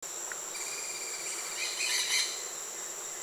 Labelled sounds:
Sepia-capped Flycatcher (Leptopogon amaurocephalus)
- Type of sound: song
- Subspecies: peruvianus
- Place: Manoel Urbano, State of Acre, Brazil
- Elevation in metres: 240
- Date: 2017-05-18 07:00